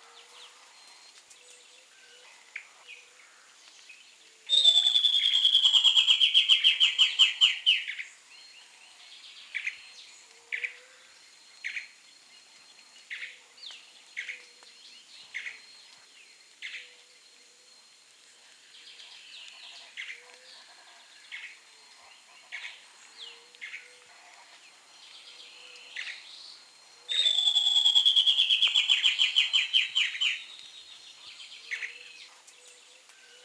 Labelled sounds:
White-bellied Antbird (Myrmeciza longipes)
- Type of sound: song